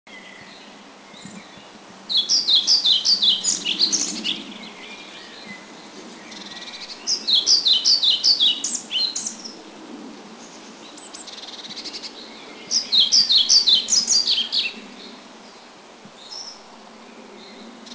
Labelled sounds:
European Pied Flycatcher (Ficedula hypoleuca)
- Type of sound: song
- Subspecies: hypoleuca
- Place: Viersel, Antwerp, Flanders, Belgium
- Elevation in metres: 10
- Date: 2010-05-15 08:00